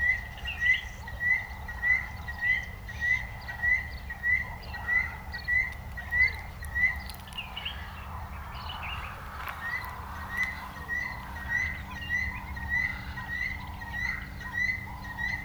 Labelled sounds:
Helmeted Guineafowl (Numida meleagris)
- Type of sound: call